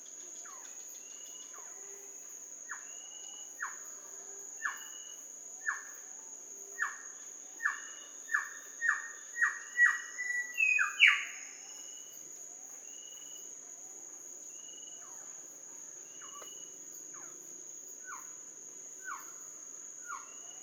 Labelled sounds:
Black-chinned Whistler (Pachycephala mentalis)
- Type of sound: song